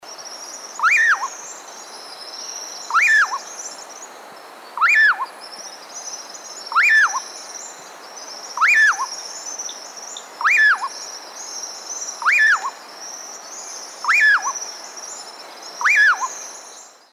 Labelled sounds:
Pauraque (Nyctidromus albicollis)
- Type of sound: song
- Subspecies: derbyanus
- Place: Ubatuba, SP. Corcovado, Brazil
- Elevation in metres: 40
- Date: 1996-10-17 05:30